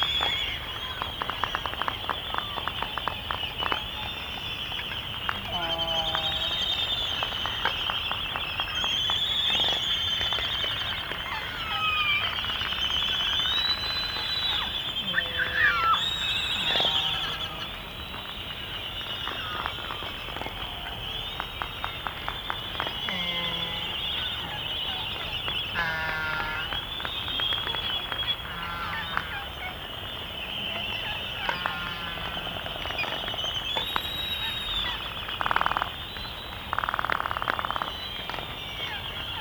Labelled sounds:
Laysan Albatross (Phoebastria immutabilis)
- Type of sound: call